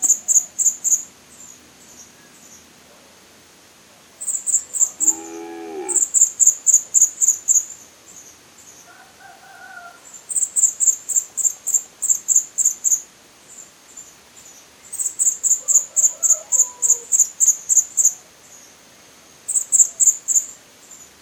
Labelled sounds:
Glittering-throated Emerald (Chionomesa fimbriata)